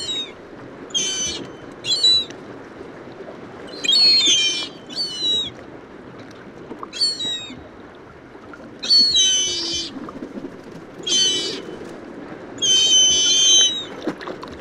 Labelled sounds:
Yellow-legged Gull (Larus michahellis)
- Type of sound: call